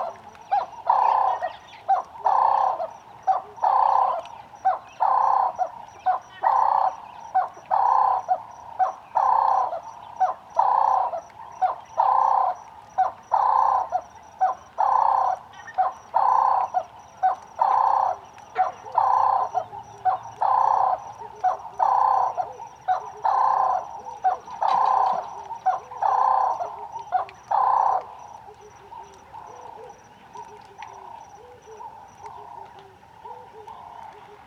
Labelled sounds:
Ring-necked Dove (Streptopelia capicola)
- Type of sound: song